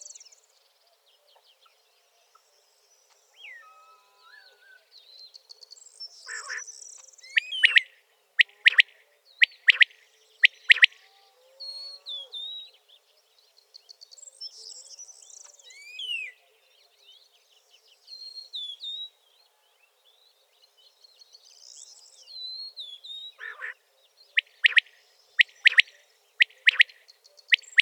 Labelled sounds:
Common Quail (Coturnix coturnix)
- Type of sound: song